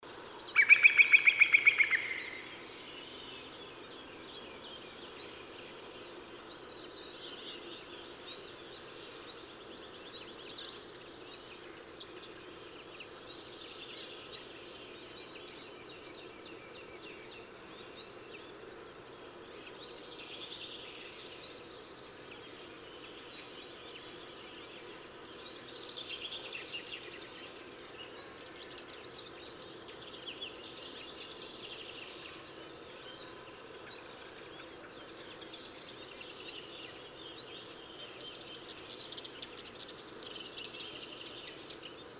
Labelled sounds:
Iberian Green Woodpecker (Picus sharpei)
- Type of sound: song
- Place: Santa Maria de les Esglésies, El Bages, Catalunya, Spain
- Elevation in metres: 480
- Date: 2018-04-03 10:00